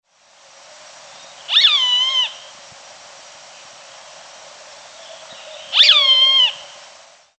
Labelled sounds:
Roadside Hawk (Rupornis magnirostris)
- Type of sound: song
- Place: Lobos, Buenos Aires, Argentina
- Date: 1978-03-25